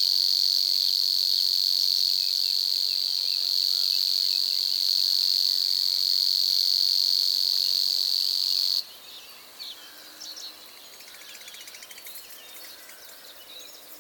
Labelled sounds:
Savi's Warbler (Locustella luscinioides)